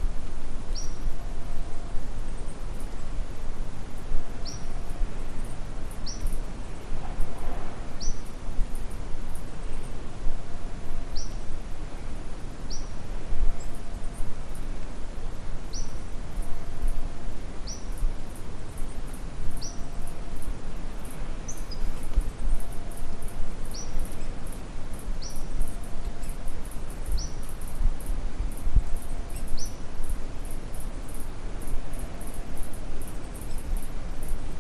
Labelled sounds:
Golden-browed Chat-Tyrant (Silvicultrix pulchella)
- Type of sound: song